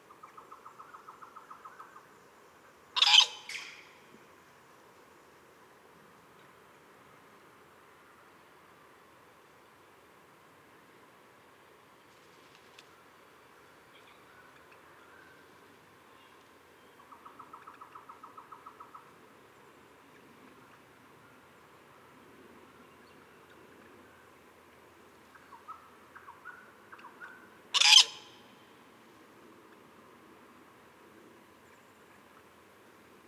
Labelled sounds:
Yellow Wattlebird (Anthochaera paradoxa)
- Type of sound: call